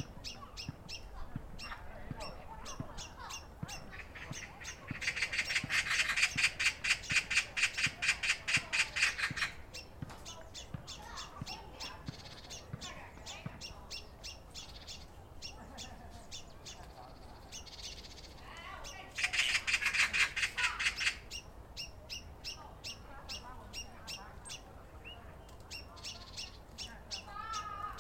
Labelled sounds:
Chinese Nuthatch (Sitta villosa)
- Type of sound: alarm call